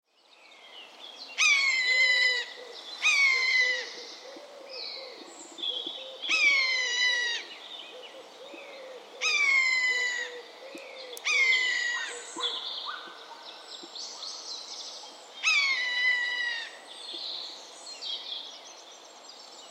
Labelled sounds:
Common Buzzard (Buteo buteo)
- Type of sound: call
- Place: Xinzo, Brión, A Coruña, Galicia, Spain
- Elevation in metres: 100
- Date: 2022-03-27 11:00